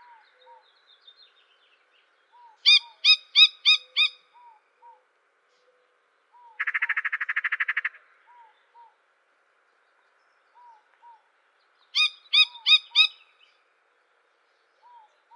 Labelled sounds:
Yellow-breasted Chat (Icteria virens)
- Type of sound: song